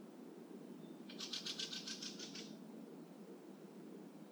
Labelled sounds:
Fieldfare (Turdus pilaris)
- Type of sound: alarm call
- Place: Bobingen / Schwettinger -in Bayern, Germany
- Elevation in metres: 516
- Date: 2018-11-20